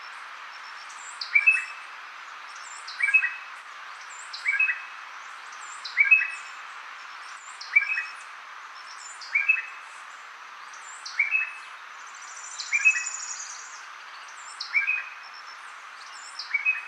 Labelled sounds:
Grey-breasted Wood Wren (Henicorhina leucophrys)